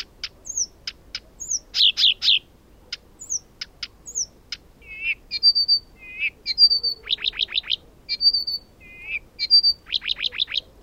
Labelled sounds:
Blyth's Reed Warbler (Acrocephalus dumetorum)
- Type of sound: song